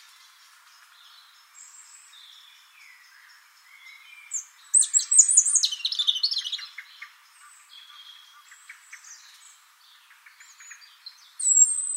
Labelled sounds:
European Robin (Erithacus rubecula)
- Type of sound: song